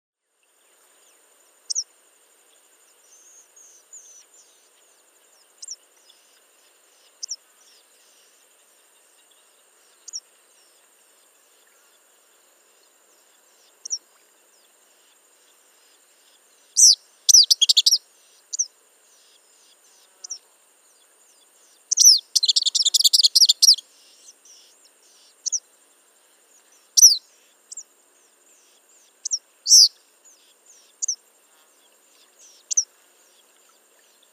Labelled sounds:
Eastern Kingbird (Tyrannus tyrannus)
- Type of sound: call
- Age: juvenile
- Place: Biolab Road, Canaveral National Seashore, Brevard County, Florida, United States
- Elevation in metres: 0
- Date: 2013-07-18 10:30
- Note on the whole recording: faint juvenile calls with adult louder calls